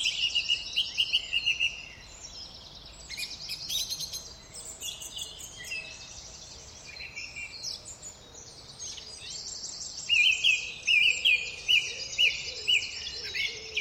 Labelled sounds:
Song Thrush (Turdus philomelos)
- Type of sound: song